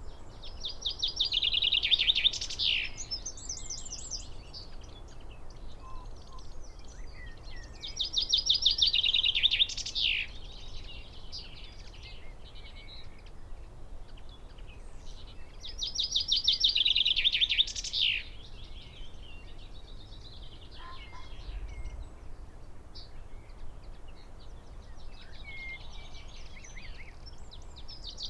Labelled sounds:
Common Chaffinch (Fringilla coelebs)
- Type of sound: song